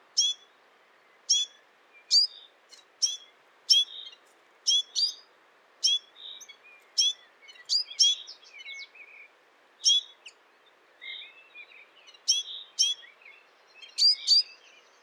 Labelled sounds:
Citril Finch (Carduelis citrinella)
- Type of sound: alarm call, call, flight call
- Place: Le Reposoir, Haute-Savoie, Auvergne-Rhône-Alpes, France
- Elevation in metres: 1800
- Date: 2020-06-06 17:00